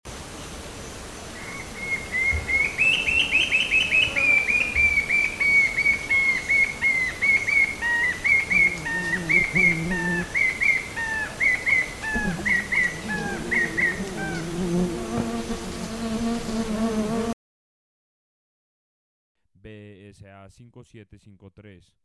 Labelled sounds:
Brown-banded Puffbird (Notharchus ordii)
- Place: PNN Chiribiquete, cunaré- Amú, Colombia
- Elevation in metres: 350
- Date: 2001-01-02